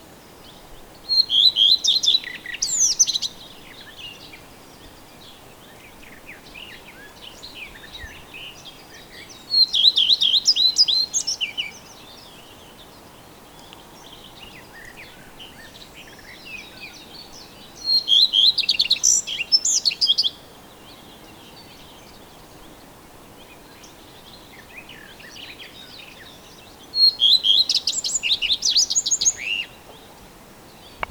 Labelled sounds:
Common Redstart (Phoenicurus phoenicurus)
- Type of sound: song